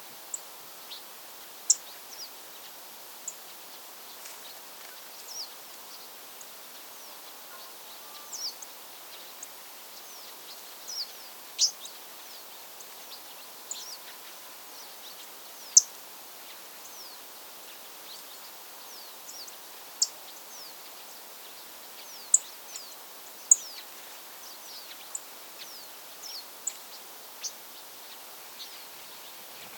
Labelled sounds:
Japanese Reed Bunting (Emberiza yessoensis)
- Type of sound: call
- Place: 大宁水库及其东部永定河废弃河道, Beijing, China
- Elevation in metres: 60
- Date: 2022-10-30 09:11
- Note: bird in reeds all six louder clicks were made by the same bird, first hopping up from the ground of te reeds, then flying off. not very typical call for the species, especially the second note that sounded puite like a Palla's